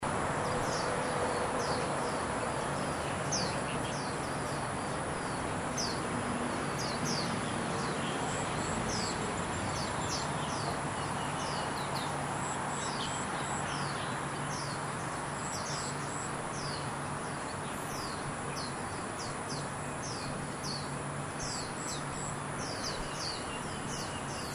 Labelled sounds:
Swinhoe's White-eye (Zosterops simplex)
- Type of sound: call
- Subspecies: simplex
- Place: Da’an District (near Taipei), Taipei City, Taiwan
- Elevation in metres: 20
- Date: 2014-08-29 05:59
- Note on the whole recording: Record of calls of a foraging flock with over 40 birds and many juveniles within. Also note the agitated call at 02:24